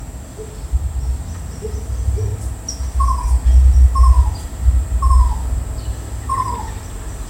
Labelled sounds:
Lesser Coucal (Centropus bengalensis)
- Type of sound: call
- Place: Stapok area of Batu Kawa, Bahagian Kuching, Sarawak, Malaysia
- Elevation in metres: 20
- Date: 2018-12-10 09:44
- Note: Raw recording of a single cut made by a bird hidden in dense undergrowth. Playback was not used until after the recording to which it responded. Same bird as XC445744 and XC445745